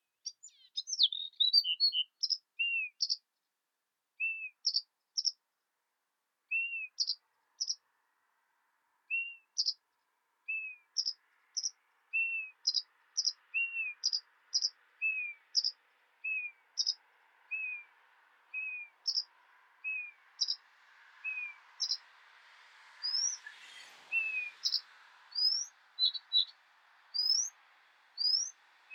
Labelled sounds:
Blyth's Reed Warbler (Acrocephalus dumetorum)
- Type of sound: song